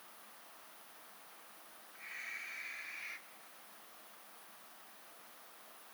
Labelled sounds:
Western Barn Owl (Tyto alba)
- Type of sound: call
- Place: Châlons-en-Champagne, Marne, Grand Est, France
- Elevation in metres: 80
- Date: 2020-08-19 01:00